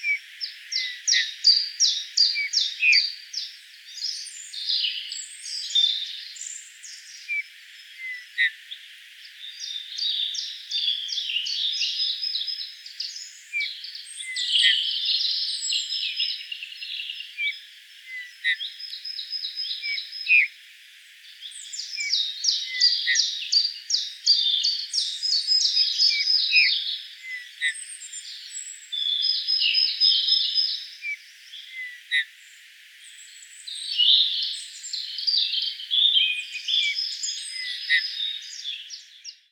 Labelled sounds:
Eurasian Bullfinch (Pyrrhula pyrrhula)
- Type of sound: song